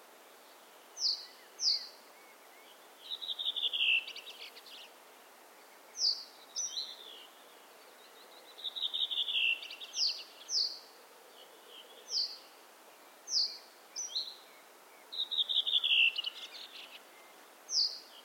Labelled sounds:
Redwing (Turdus iliacus)
- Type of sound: song